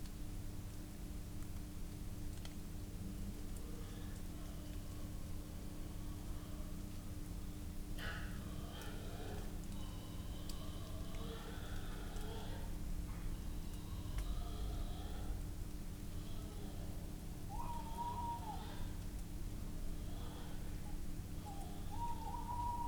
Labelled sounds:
Tawny Owl (Strix aluco)
- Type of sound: call